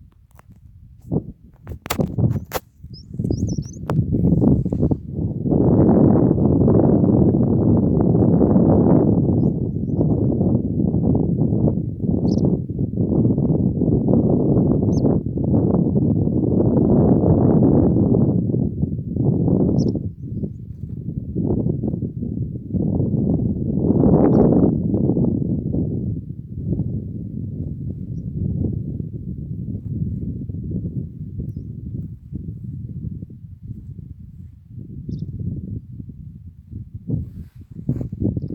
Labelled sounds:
Horned Lark (Eremophila alpestris)